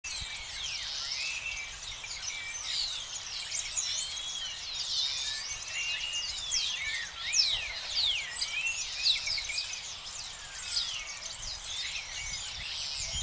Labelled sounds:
Spotless Starling (Sturnus unicolor)
- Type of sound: call, song
- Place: universidad pablo olavide, sevilla, andalucía, Spain
- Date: 2016-03-04
- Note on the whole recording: Gran bando posado en un pinar, siempre se les ve por allí. Este campus universitario cuenta con decenas de especies de aves a pesar de estar muy cerca de la ciudad. El motivo es que hay varios microhábitat como dos pequeñas lagunas temporales con su vegetación riparia irrigadas por un canal, dos bosquetes de pinos, alguna pradera y los propios edificios que que también favorecen a la vida rodeados como están de entorno natural